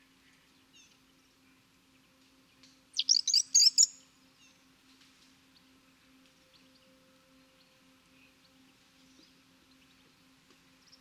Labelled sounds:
European Robin (Erithacus rubecula)